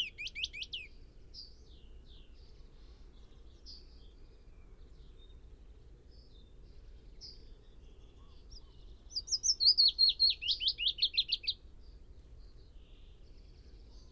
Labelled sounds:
Willow Warbler (Phylloscopus trochilus)
- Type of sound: song